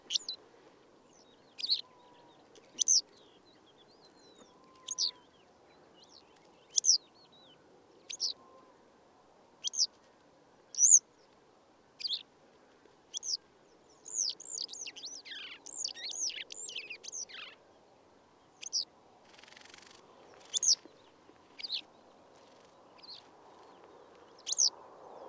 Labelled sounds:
Western Yellow Wagtail (Motacilla flava)
- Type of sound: call
- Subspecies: feldegg
- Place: Kommunizm/Aitbuzum, Kazakhstan
- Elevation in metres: 265
- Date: 2011-04-06 10:20